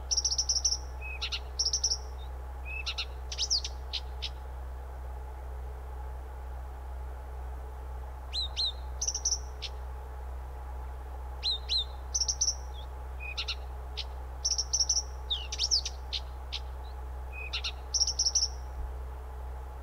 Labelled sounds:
Blyth's Reed Warbler (Acrocephalus dumetorum)